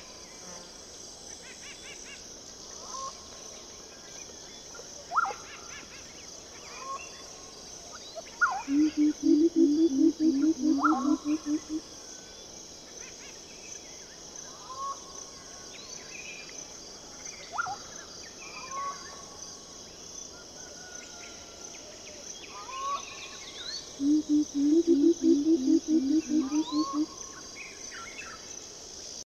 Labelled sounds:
Coppery-tailed Coucal (Centropus cupreicaudus)